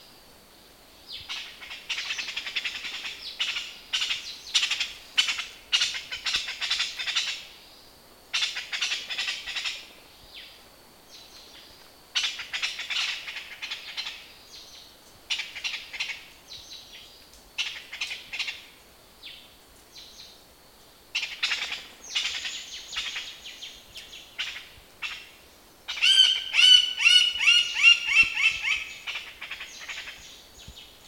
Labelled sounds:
Bay Woodpecker (Blythipicus pyrrhotis)
- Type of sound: call, long call included
- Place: KM21, Doi Angkhang, Chiang Mai, Thailand
- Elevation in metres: 1750
- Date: 2014-03-02 18:00